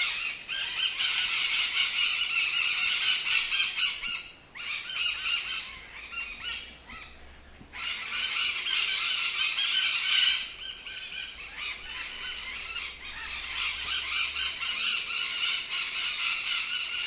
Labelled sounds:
Pacific Parakeet (Psittacara strenuus)
- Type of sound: call, flight call
- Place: Grounds of Los Tarrales, Guatemala
- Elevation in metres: 750
- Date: 2018-07-25 10:30
- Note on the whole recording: Same flock as featured in XC433797